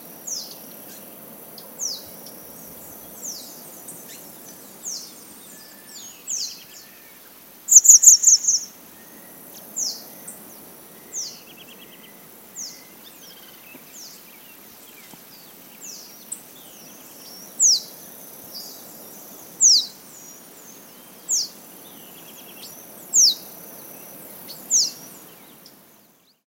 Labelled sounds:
Blue-and-white Swallow (Pygochelidon cyanoleuca)